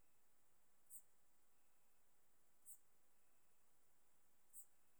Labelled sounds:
Schmidt's Marbled Bush-cricket (Eupholidoptera schmidti)
- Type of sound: calling song
- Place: Vlorë, Dukat (village), Albania
- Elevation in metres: 370
- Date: 2023-07-28 03:14